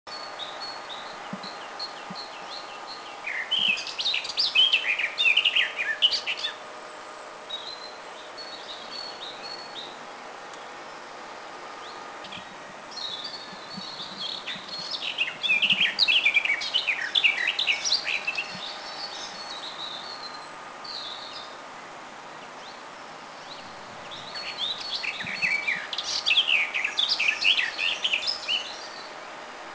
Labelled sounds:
Eurasian Blackcap (Sylvia atricapilla)
- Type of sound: song
- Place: Viersel, Antwerp, Flanders, Belgium
- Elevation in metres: 10
- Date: 2010-05-15 08:00